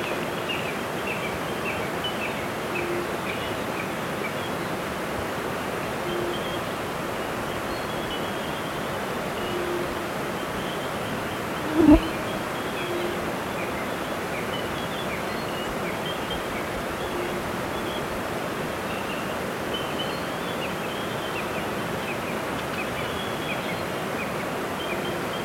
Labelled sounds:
Strong-billed Woodcreeper (Xiphocolaptes promeropirhynchus)
- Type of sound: song